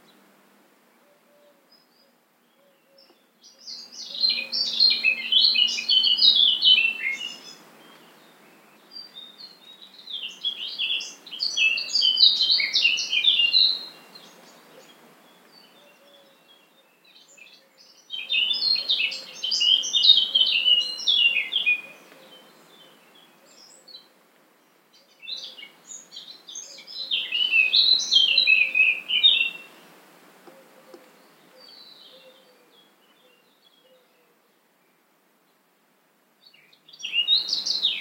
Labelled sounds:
Eurasian Blackcap (Sylvia atricapilla)
- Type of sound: song